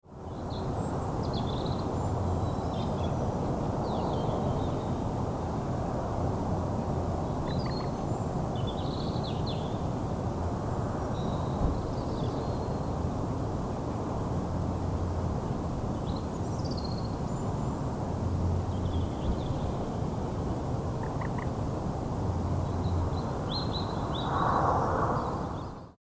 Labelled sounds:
Common Moorhen (Gallinula chloropus)
- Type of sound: flight call, nocturnal flightcall
- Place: Helsinki, Helsinki, Uusimaa, Finland
- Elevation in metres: 40
- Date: 2019-04-26 02:36